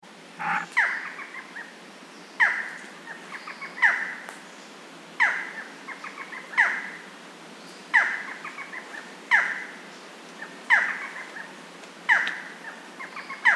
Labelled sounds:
Barred Forest Falcon (Micrastur ruficollis)
- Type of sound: call, duet, song
- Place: Reserva Biológica do Tinguá, Nova Iguaçu, RJ, Brazil
- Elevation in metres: 750
- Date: 2021-07-29 14:00